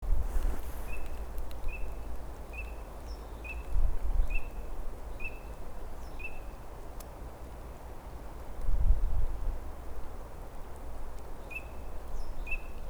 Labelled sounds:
Eurasian Teal (Anas crecca)
- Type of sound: call
- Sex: male
- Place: Noyabrsk, Gorod Noyabr'sk, Yamalo-Nenetskiy, Russian Federation
- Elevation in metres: 100
- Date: 2018-06-03 12:30